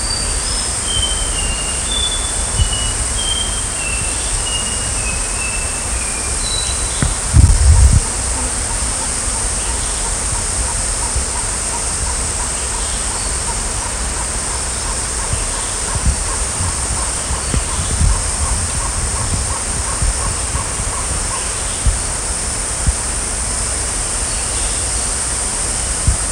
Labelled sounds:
Northern Nightingale-Wren (Microcerculus philomela)
- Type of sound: song